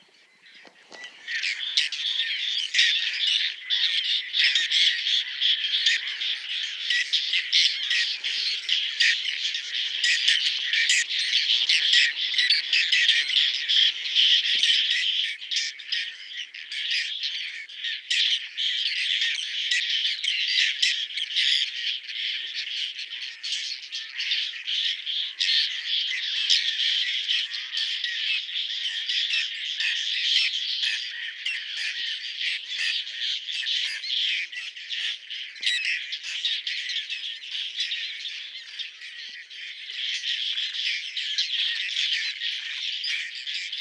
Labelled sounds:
Whiskered Tern (Chlidonias hybrida)